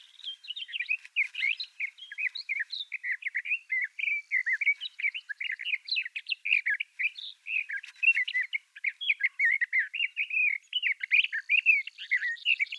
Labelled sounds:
Sage Thrasher (Oreoscoptes montanus)
- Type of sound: song